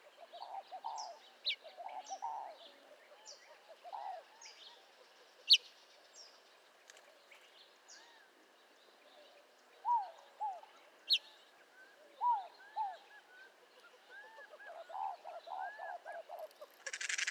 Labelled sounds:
Inca Dove (Columbina inca)